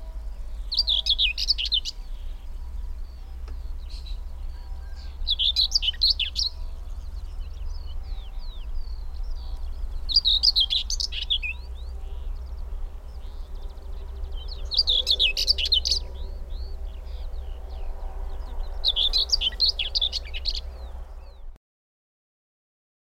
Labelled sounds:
Common Whitethroat (Curruca communis)
- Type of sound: song